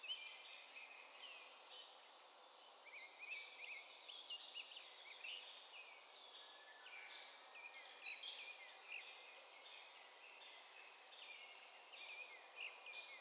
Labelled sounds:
Asian Stubtail (Urosphena squameiceps)
- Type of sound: call, song
- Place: Suburbs of Sapporo, Hokkaido, Japan
- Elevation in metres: 70
- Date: 2024-04-30 05:58